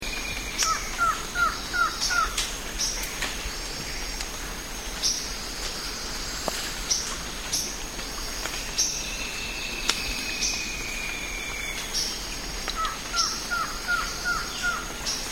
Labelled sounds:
White-shouldered Antshrike (Thamnophilus aethiops)
- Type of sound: song
- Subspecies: punctuliger
- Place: Andrew's Camp, Noel Kempff Mercado NP, Santa Cruz, Bolivia
- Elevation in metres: 200
- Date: 1993-04-09 6:40